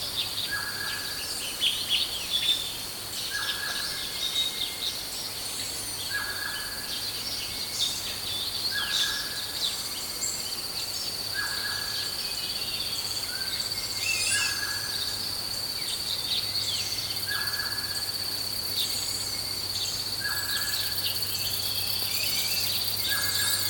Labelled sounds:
Black-necklaced Scimitar Babbler (Erythrogenys erythrocnemis)
- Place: Heping District, Taichung City, Taiwan
- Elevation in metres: 1000
- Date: 2021-11-05 07:30